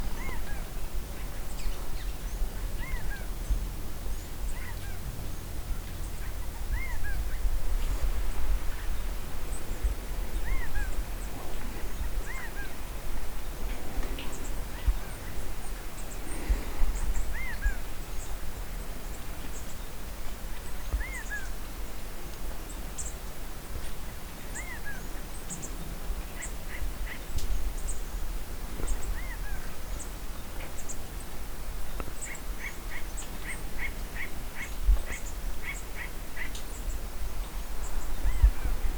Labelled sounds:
Northern Mountain Cacique (Cacicus leucoramphus)
- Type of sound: song
- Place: Cundinamarca, Guasca, Reserva Forestal Río Blanco, Finca Carpatos, Palacio, Colombia
- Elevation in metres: 3000
- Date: 2016-01-10 07:00